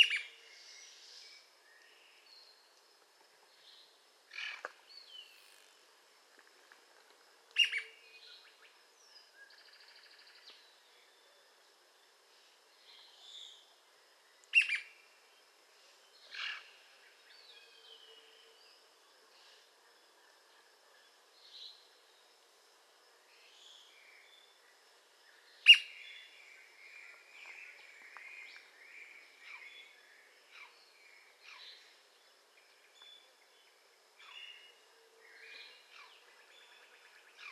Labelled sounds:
Squirrel Cuckoo (Piaya cayana)
- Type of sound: call